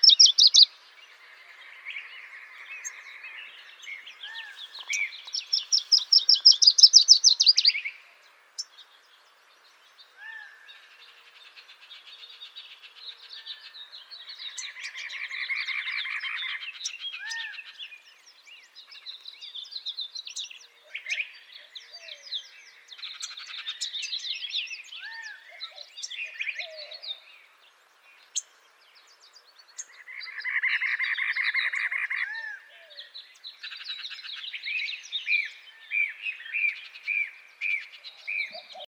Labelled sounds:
Lucy's Warbler (Leiothlypis luciae)